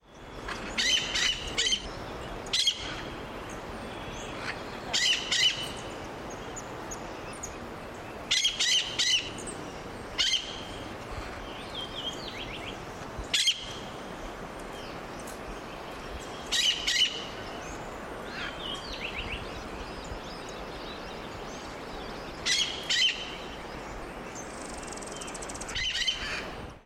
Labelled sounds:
Scarlet-fronted Parakeet (Psittacara wagleri)
- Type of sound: song
- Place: Altamira Edo Barinas, Venezuela
- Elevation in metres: 800
- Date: 2010-01-16 00:00